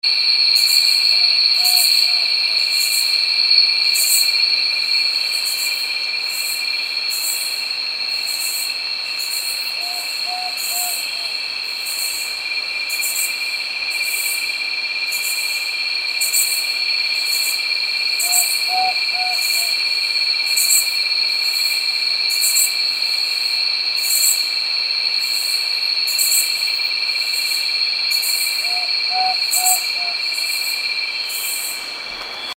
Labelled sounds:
Bare-shanked Screech Owl (Megascops clarkii)
- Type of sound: song
- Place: Bosque de Paz Biological Reserve, Costa Rica
- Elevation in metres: 1700
- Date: 2012-07-04
- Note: filtered for insect noise